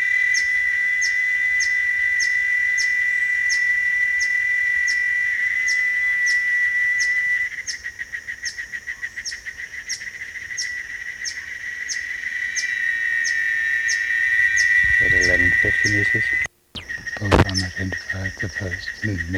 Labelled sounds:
Black-throated Mango (Anthracothorax nigricollis)
- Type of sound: song